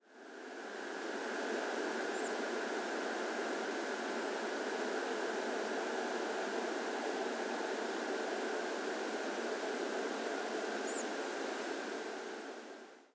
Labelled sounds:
Hawfinch (Coccothraustes coccothraustes)
- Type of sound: flight call
- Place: Tychy Hetmańska (near Tychy), Tychy, śląskie, Poland
- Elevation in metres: 260
- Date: 2019-06-19 01:47